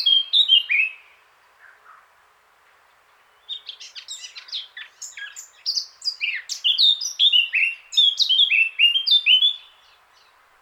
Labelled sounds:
Eurasian Blackcap (Sylvia atricapilla)